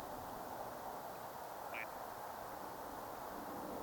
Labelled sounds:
Gadwall (Mareca strepera)
- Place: Bush Lake Park - Picnic Shelter #3 (near Minneapolis), Hennepin County, Minnesota, United States
- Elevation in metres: 260
- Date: 2022-11-16 13:00